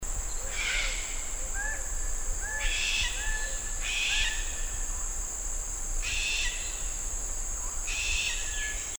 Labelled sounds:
Sulphur-crested Cockatoo (Cacatua galerita)
- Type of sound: call
- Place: near Wailebed, Batanta Island, Papua Barat, Indonesia
- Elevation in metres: 50
- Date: 2008-08-28